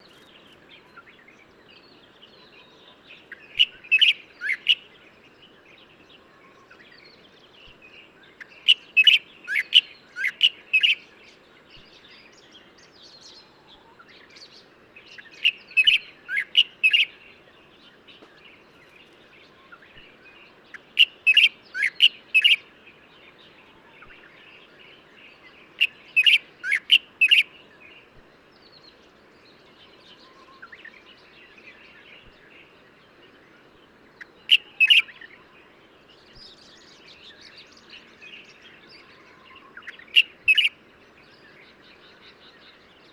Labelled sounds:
Light-vented Bulbul (Pycnonotus sinensis)
- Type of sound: call, song
- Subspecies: formosae
- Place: Qingshuigou Creek River fish reserve, Lugu Township, Nantou County, Taiwan Province, Taiwan
- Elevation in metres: 240
- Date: 2018-03-17 09:09